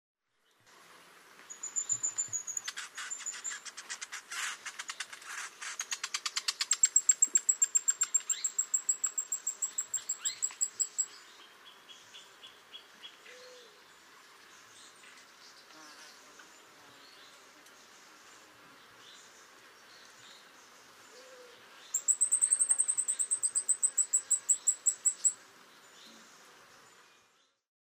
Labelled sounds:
Green-and-black Fruiteater (Pipreola riefferii)
- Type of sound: call
- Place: Piedra del Amor, Huila, Colombia
- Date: 2021-11-15 09:00